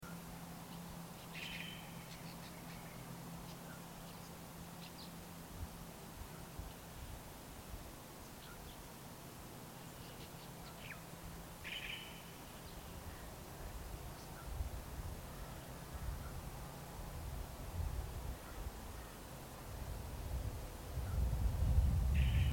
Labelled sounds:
Grey Currawong (Strepera versicolor)
- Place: Peter Murrell Conservation Area, Tas, Australia
- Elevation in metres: 60
- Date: 2021-04-18 12:15
- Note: A bird calling in the distance near one of the lakes